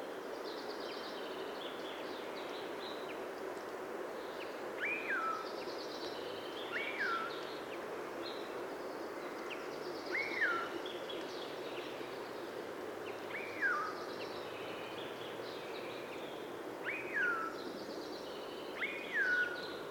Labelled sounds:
Eurasian Jay (Garrulus glandarius)